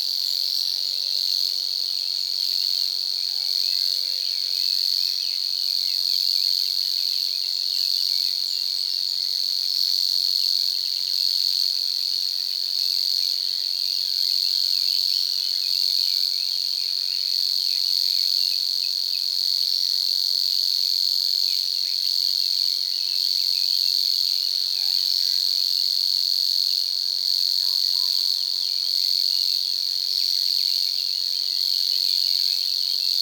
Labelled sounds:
Savi's Warbler (Locustella luscinioides)